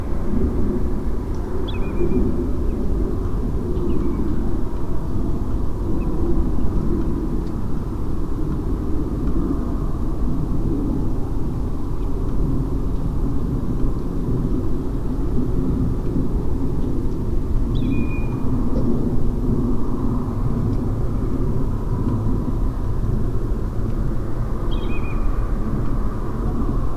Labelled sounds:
Common Redshank (Tringa totanus)
- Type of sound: flight call
- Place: Rosslare Harbour, Wexford, County Wexford, Ireland
- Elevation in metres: 20
- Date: 2022-09-11 05:30